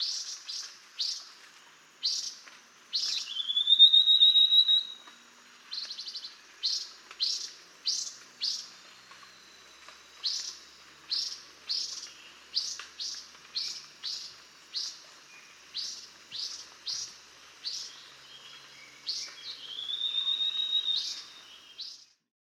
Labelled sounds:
Grey-throated Babbler (Stachyris nigriceps)